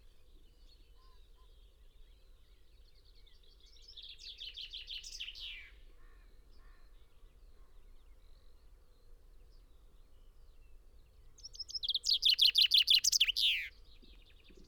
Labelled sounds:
Common Chaffinch (Fringilla coelebs)